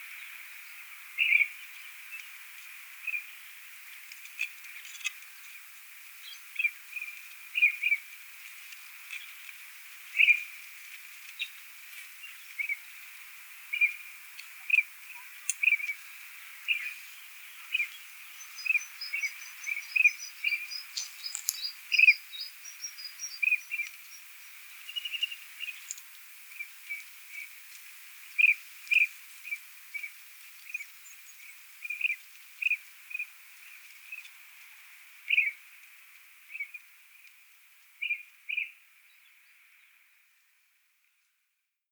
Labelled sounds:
Blue-cheeked Bee-eater (Merops persicus)
- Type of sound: call